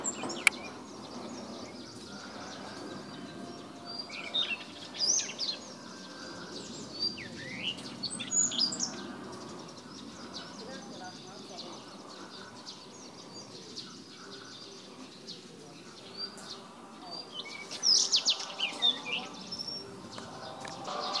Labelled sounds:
Daurian Redstart (Phoenicurus auroreus)
- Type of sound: song
- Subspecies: auroreus
- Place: Xuanzhong Si (Temple), Jiaocheng, Shanxi Province, China
- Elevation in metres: 1000
- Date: 2017-05-15 08:30